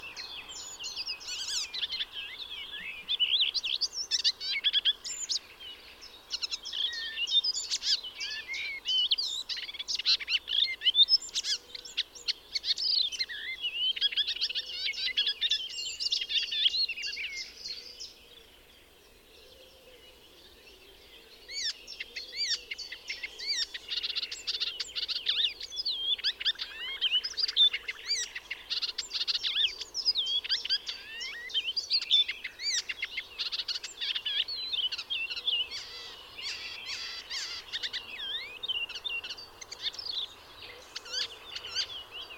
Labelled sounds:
Icterine Warbler (Hippolais icterina)
- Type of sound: song
- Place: Arrondissement d’Ath (near Bernissart), Hainaut, Wallonia, Belgium
- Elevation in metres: 20
- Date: 2021-05-11 10:00